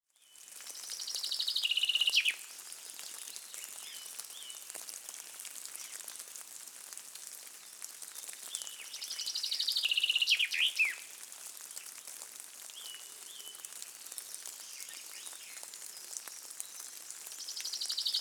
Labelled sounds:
Common Chaffinch (Fringilla coelebs)
- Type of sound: song
- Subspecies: transcaspia
- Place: Khakestar, Razavi Khorasan Province, Iran
- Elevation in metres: 2000
- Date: 2022-05-03 06:00